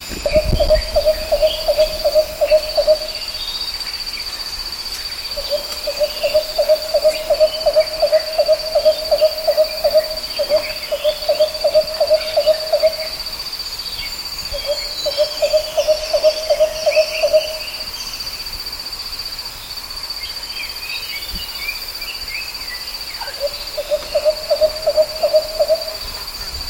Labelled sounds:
Golden-whiskered Barbet (Psilopogon chrysopogon)
- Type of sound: call
- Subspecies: laeta
- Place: Bukit Tinggi, Bentong, Pahang, Malaysia
- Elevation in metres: 900
- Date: 2014-07-29 08:00